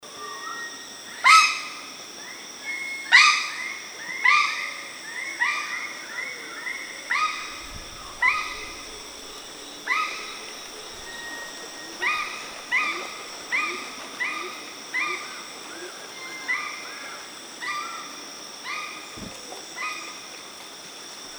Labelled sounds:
Grey Crow (Corvus tristis)
- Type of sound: call, flight call
- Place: Keki Lodge area, Madang Province, Papua New Guinea
- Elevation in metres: 850
- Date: 2015-08-01 16:48